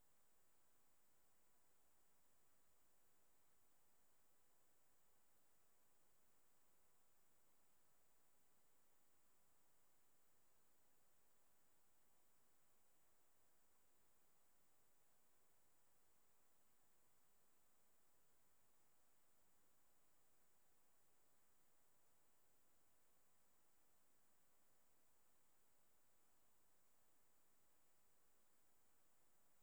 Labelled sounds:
Stal's Saddle Bush-cricket (Lluciapomaresius stalii)
- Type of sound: calling song